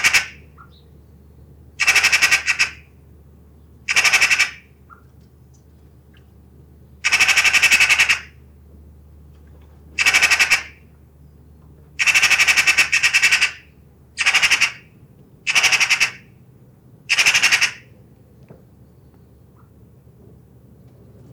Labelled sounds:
Eurasian Magpie (Pica pica)
- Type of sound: call